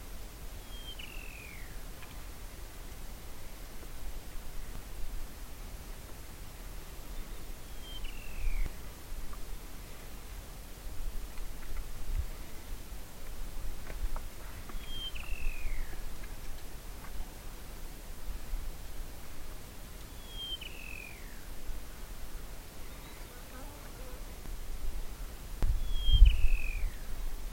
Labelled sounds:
African Rock Pipit (Anthus crenatus)
- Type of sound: call
- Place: Mount Zebra NP (near Mount Zebra National Park), Stormberg District, Eastern Cape, South Africa
- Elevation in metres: 1500
- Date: 2017-05-20 14:00